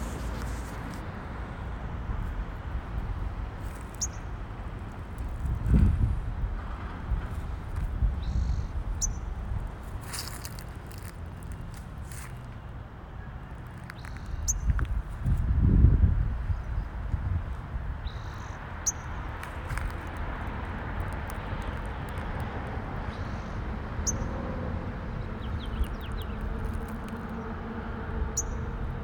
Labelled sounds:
White-crowned Sparrow (Zonotrichia leucophrys)
- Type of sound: call